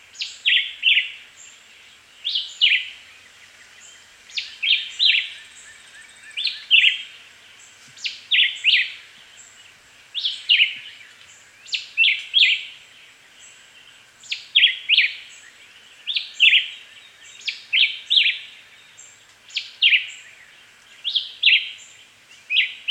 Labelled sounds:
Black-whiskered Vireo (Vireo altiloquus)
- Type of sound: song